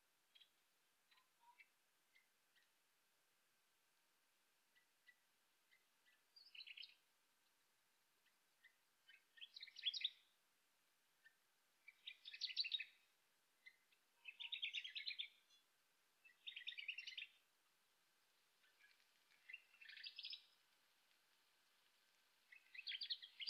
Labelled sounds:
Radde's Warbler (Phylloscopus schwarzi)
- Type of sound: song